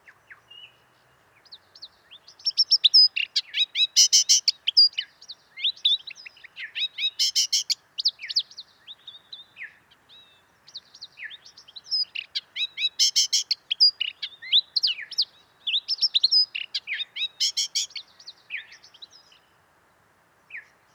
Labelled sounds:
Striated Fieldwren (Calamanthus fuliginosus)
- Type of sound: song
- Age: adult
- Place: Bakers Beach, Tasmania, Australia
- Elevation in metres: 10
- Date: 2020-07-29 09:30